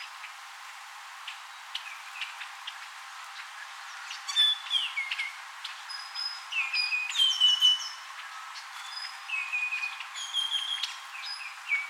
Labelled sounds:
Greater Antillean Grackle (Quiscalus niger)